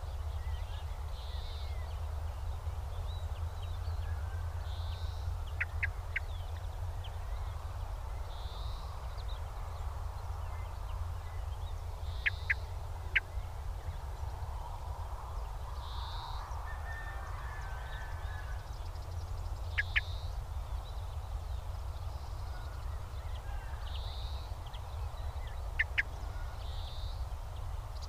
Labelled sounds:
Common Blackbird (Turdus merula)
- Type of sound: call